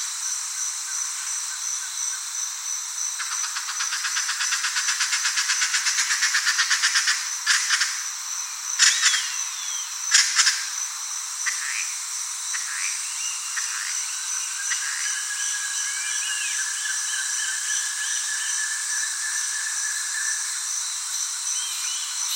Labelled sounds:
Band-backed Wren (Campylorhynchus zonatus)
- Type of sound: song